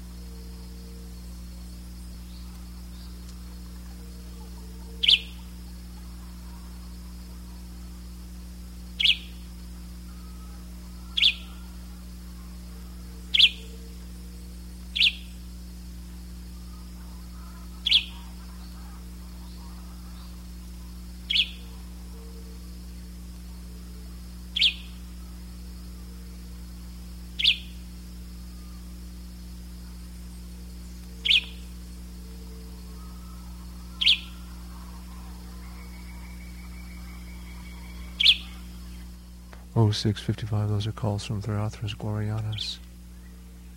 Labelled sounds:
Fawn-breasted Wren (Cantorchilus guarayanus)